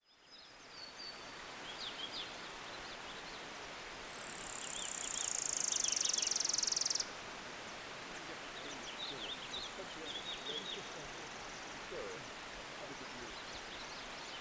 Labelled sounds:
Buff-barred Warbler (Phylloscopus pulcher)
- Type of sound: song
- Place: Erlang, Sichuan, China
- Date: 2015-05-25 07:30
- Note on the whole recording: Song - just beyond pass at Er Lang. Singing from scrubby bushes in a narrow valley on hairpin